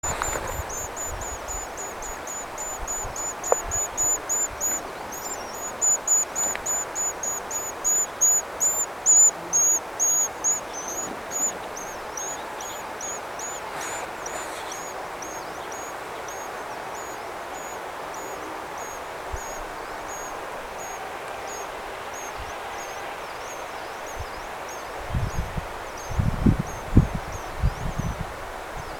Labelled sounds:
Siberian Nuthatch (Sitta arctica)
- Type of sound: begging call
- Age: nestling
- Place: Momskiy Natsional'nyy Ulus, Sakha Republic, Russian Federation
- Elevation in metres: 480
- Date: 2021-06-14 15:00
- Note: From the hollow